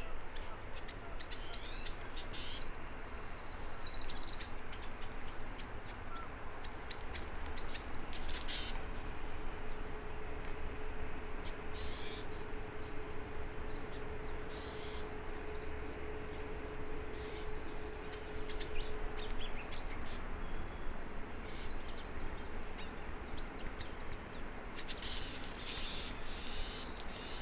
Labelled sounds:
Warbling Vireo (Vireo gilvus)